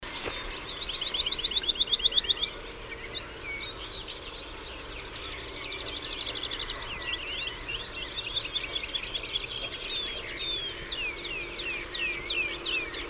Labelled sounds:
Woodlark (Lullula arborea)
- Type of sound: song
- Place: Haaksbergerveen (near Haaksbergen), Haaksbergen, Overijssel, Netherlands
- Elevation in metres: 40
- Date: 2020-05-06 19:55